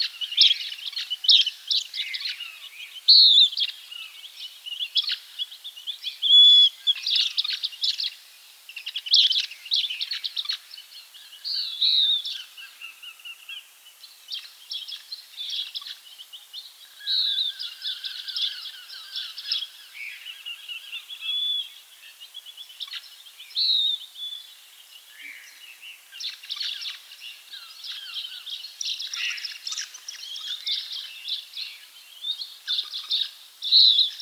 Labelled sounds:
Western Wood Pewee (Contopus sordidulus)